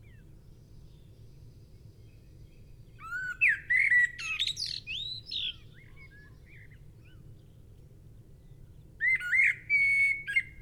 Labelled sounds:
Common Blackbird (Turdus merula)
- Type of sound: song